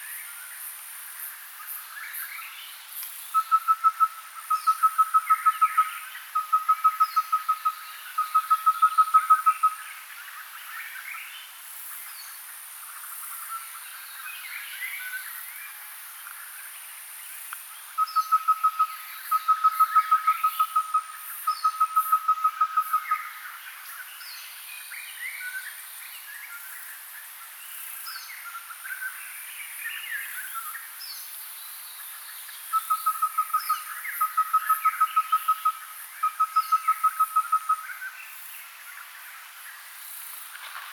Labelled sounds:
Yellow-throated Tinkerbird (Pogoniulus subsulphureus)
- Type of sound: song